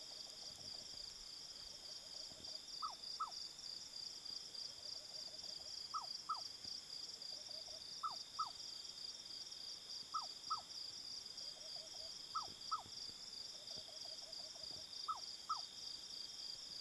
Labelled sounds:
Nubian Nightjar (Caprimulgus nubicus)
- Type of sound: song